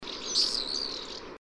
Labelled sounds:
Pacific Swift (Apus pacificus)
- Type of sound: call
- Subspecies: pacificus
- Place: near Tsetserleg, Mongolia
- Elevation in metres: 1650
- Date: 2013-06-07 10:03
- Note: possible female